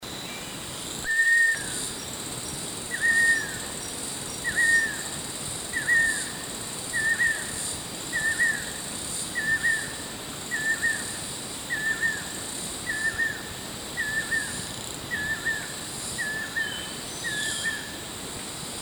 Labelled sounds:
Banded Kingfisher (Lacedo pulchella)
- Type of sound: song
- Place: Khao Yai National Park, Trail 6, Thailand
- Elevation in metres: 750
- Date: 1983-03-07 14:00
- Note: One in evergreen forest along Mo Singto trail